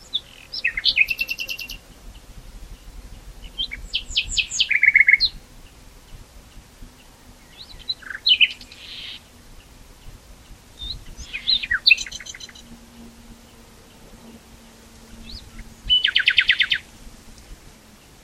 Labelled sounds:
Common Nightingale (Luscinia megarhynchos)
- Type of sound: song